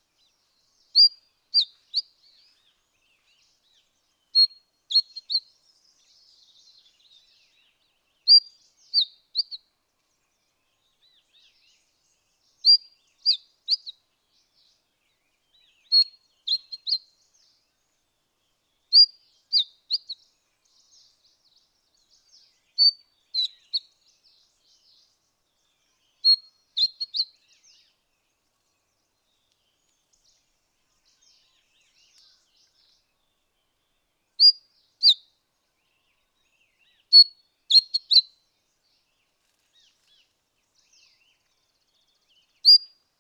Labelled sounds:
Rufous-gorgeted Flycatcher (Ficedula strophiata)
- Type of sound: song